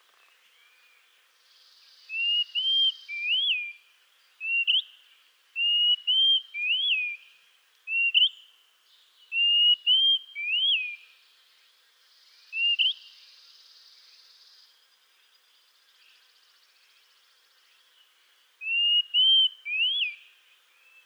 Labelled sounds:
Greater Pewee (Contopus pertinax)
- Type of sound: song